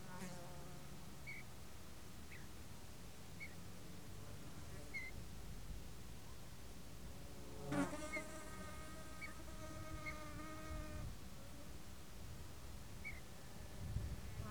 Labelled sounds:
Eurasian Dotterel (Charadrius morinellus)
- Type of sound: call
- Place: Bédoin, Vaucluse, Provence-Alpes-Côte d'Azur, France
- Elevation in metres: 1800
- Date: 2023-08-21 09:00
- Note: Same individual ? Calling